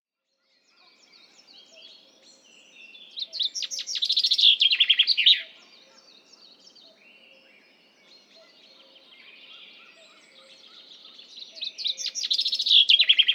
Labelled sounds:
Common Chaffinch (Fringilla coelebs)
- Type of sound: song
- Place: Sierra de Cazorla Comarca (near Cazorla), Jaén, Andalucía, Spain
- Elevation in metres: 1400
- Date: 2018-04-17 09:30